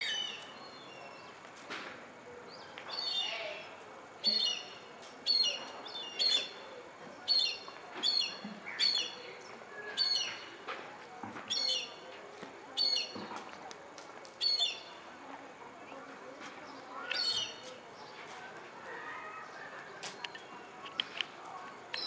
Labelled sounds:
Indian Grey Hornbill (Ocyceros birostris)
- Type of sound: call
- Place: Tiptur, Tumkur, Karnataka, India
- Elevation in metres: 850
- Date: 2020-03-31 18:30